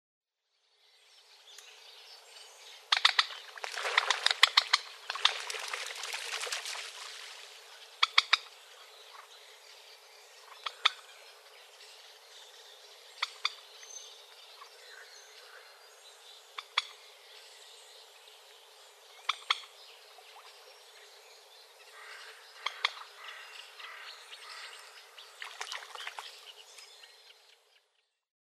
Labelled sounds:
Common Moorhen (Gallinula chloropus)
- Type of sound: agitation
- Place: Zanderij Crailo, near Hilversum, Netherlands
- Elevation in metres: 0
- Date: 2008-06-01
- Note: when heard at night sometimes mistaken for other species such as owls